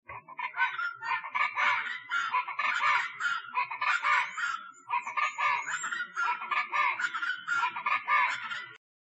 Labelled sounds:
Rufous-vented Chachalaca (Ortalis ruficauda)
- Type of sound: begging call, call
- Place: San Pedro (near Caracas), Libertador, Capital District, Venezuela
- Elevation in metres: 900
- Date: 2023-04-25 06:30
- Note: It the Loudest bird call in my neighborhood starting the day . Here this kind of Bird is called Guacharaca